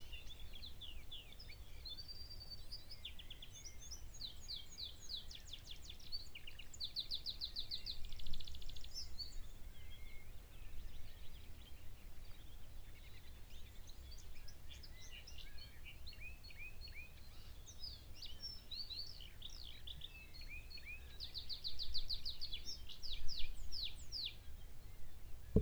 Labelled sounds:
Atlantic Canary (Serinus canaria)
- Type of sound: song
- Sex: male
- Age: adult
- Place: Pedro Miguel, Horta, Azores, Portugal
- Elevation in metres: 400
- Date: 2023-04-16 20:26